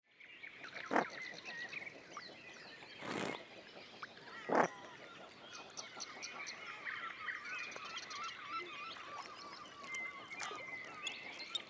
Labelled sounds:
Red-breasted Merganser (Mergus serrator)
- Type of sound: song
- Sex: female, male
- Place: Stora Karlsö, Gotland, Sweden
- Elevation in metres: 30
- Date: 2019-06-04 19:06